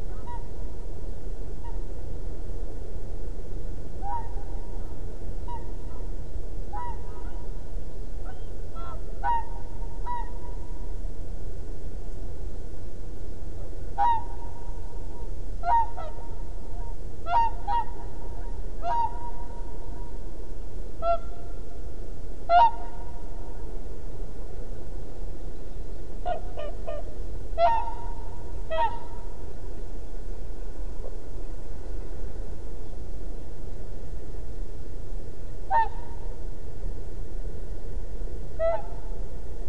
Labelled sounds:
Whooper Swan (Cygnus cygnus)
- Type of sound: nocturnal flight call